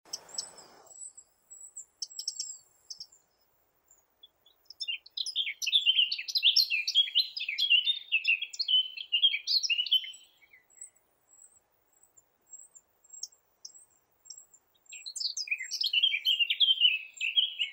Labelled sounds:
Eurasian Blackcap (Sylvia atricapilla)
- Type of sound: song
- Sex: male
- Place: Great Britain (near Failford), South Ayrshire Council, Scotland, United Kingdom
- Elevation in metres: 70
- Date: 2021-06-25 17:00
- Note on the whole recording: Editing involved removing human voices and stitching the remaining two clips together. Some background noise was edited out. Male bird was very active in plantation of larch trees, constantly flitting to and fro from branches around 15 feet from the ground. Sex: appeared to be an adult male -- black cap was pronounced. Light conditions were quite dull. There had just been a shower of rain